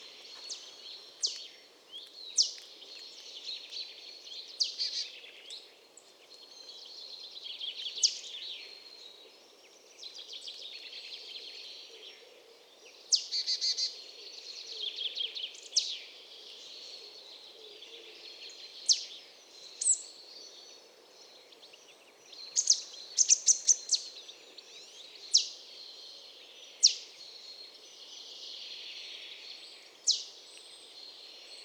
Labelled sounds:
Marsh Tit (Poecile palustris)
- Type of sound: call, various calls
- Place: Saint-Léger-en-Yvelines, Yvelines, Île-de-France, France
- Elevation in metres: 130
- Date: 2021-03-07 08:00